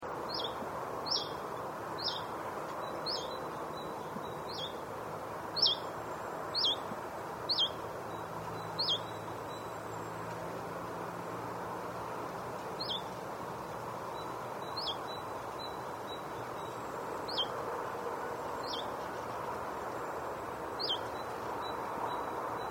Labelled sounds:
Common Chiffchaff (Phylloscopus collybita)
- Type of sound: call, sweeoo call
- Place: Coll del Bruc, Anoia, Catalunya, Spain
- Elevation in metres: 650
- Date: 2017-02-21 18:38